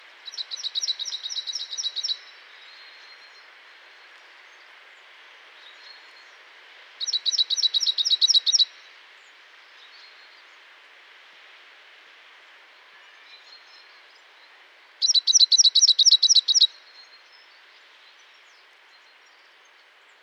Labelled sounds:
Cirl Bunting (Emberiza cirlus)
- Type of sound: melodious song, song
- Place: Ersa, Haute-Corse, Corsica, France
- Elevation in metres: 0
- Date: 2019-04-14 07:00